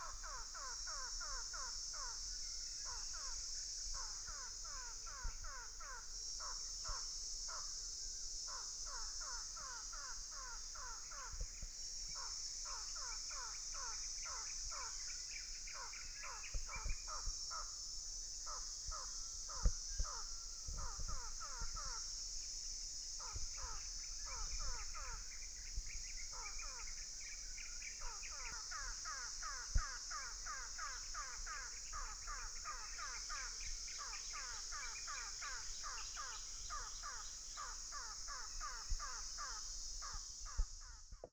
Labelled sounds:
Red-tailed Leaflove (Phyllastrephus scandens)
- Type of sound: call